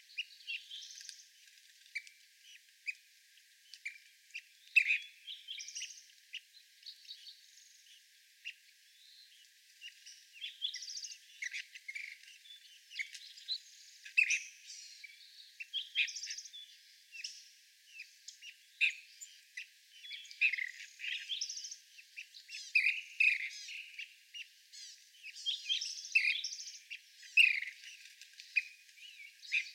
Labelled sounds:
Ash-throated Flycatcher (Myiarchus cinerascens)